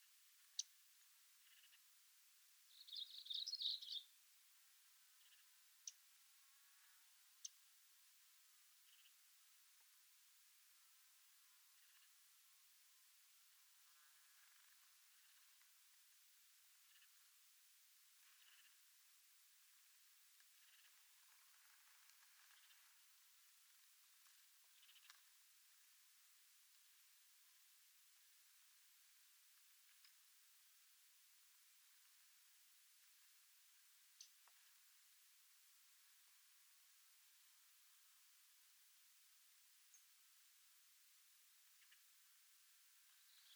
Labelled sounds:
Black-throated Grey Warbler (Setophaga nigrescens)